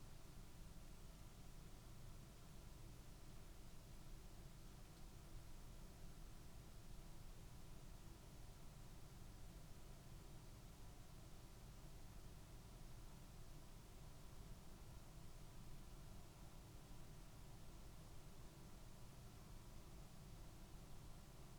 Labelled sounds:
Tawny Owl (Strix aluco)